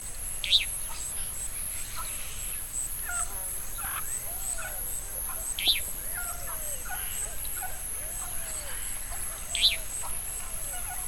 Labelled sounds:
Pied Water Tyrant (Fluvicola pica)
- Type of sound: song
- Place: Rio Sarare/Rio Burguita, Apure, Venezuela
- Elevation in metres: 0
- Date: 1996-12-30 16:00
- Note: ID certainty 100%. (Archiv. tape 51 side B track 19 seq. A)